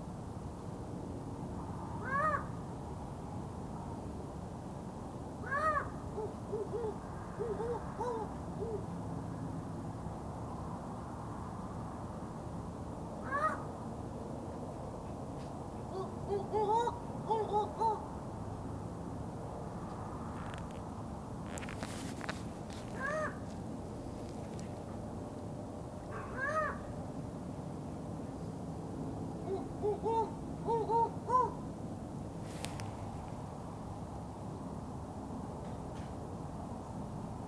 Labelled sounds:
Great Horned Owl (Bubo virginianus)
- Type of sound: call